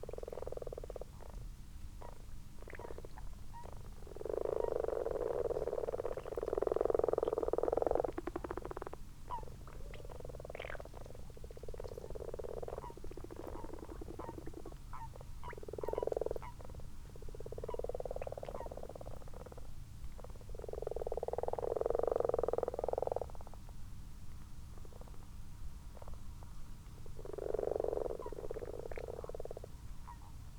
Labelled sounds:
Common Frog (Rana temporaria)
- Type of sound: advertisement call